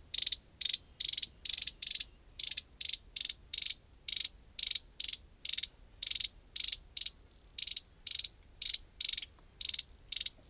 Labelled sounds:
Long-billed Crombec (Sylvietta rufescens)
- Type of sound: call